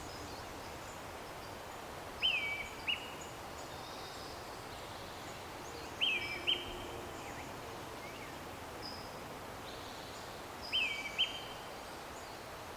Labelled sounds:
Olive-sided Flycatcher (Contopus cooperi)
- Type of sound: call